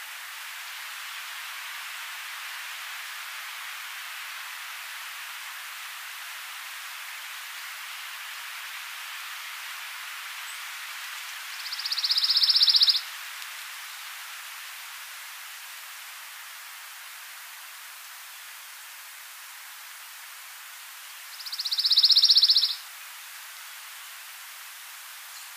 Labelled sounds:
Pine Warbler (Setophaga pinus)
- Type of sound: song